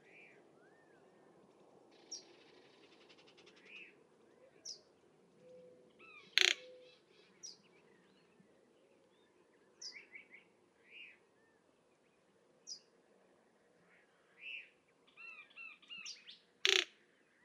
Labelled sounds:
Greater Roadrunner (Geococcyx californianus)
- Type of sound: bill rattle